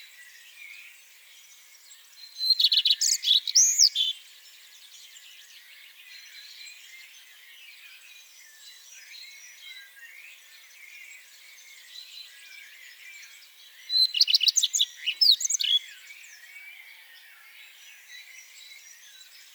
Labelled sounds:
Common Redstart (Phoenicurus phoenicurus)
- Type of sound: song